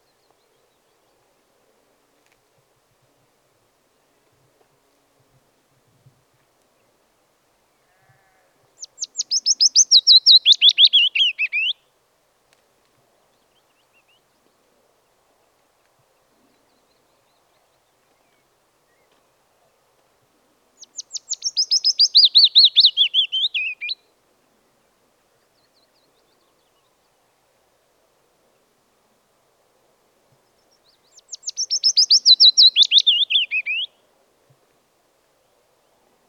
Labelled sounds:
Willow Warbler (Phylloscopus trochilus)
- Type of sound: song